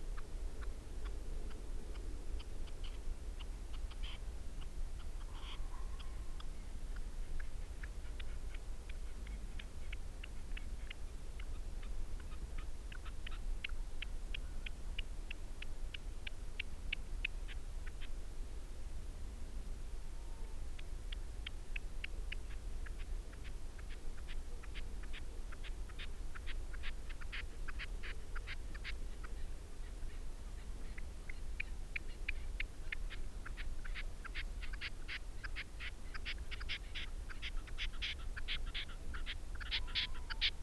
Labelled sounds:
Red-legged Partridge (Alectoris rufa)